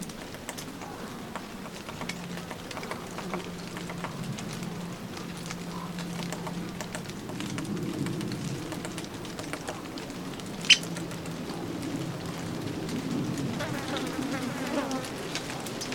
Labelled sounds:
Ladder-backed Woodpecker (Dryobates scalaris)